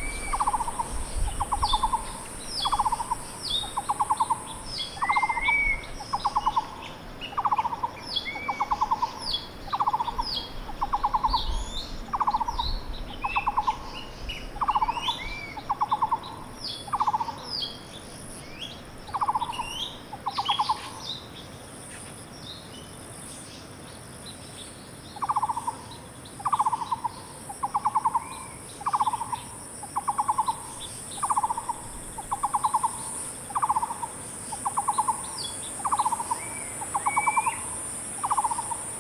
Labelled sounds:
Bronzed Drongo (Dicrurus aeneus)
- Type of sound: call